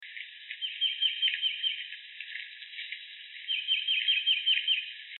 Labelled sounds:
Black-crested Titmouse (Baeolophus atricristatus)
- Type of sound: song
- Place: Monterrey, San Pedro Garza García, Nuevo León, Mexico
- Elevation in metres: 1300
- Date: 2021-06-16 09:14